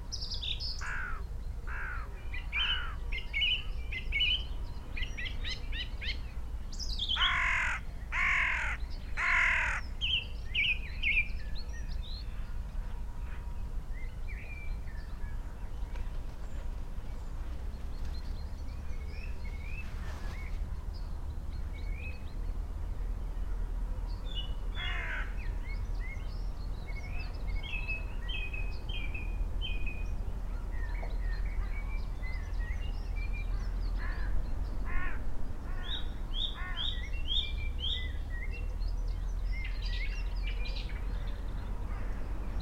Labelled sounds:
Carrion Crow (Corvus corone)
- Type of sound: flight call